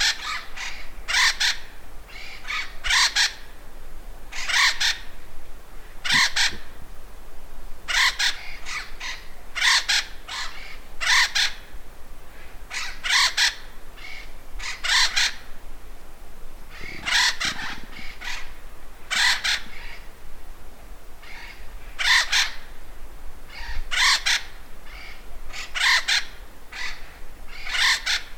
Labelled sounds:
Acorn Woodpecker (Melanerpes formicivorus)
- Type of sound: call